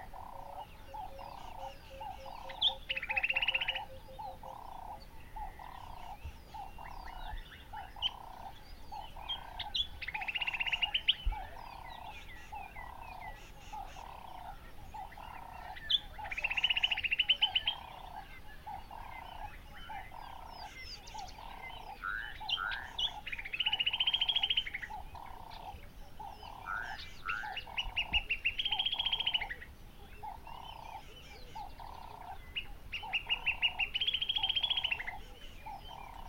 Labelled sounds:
Banded Parisoma (Curruca boehmi)
- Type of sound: song